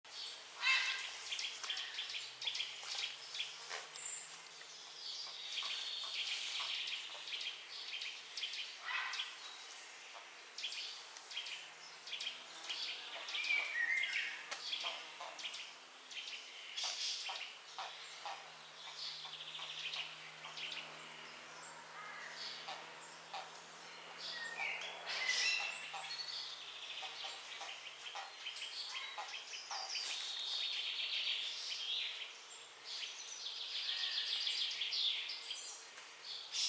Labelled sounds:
Grey Heron (Ardea cinerea)
- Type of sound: begging call, call, flight call
- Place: Grünsink (near Hofstetten), Landsberg am Lech, Oberbayern, Bayern, Germany
- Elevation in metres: 650
- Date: 2015-06-21 19:44
- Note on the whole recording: Same scenario as in XC261369, one week later. Calming down in the evening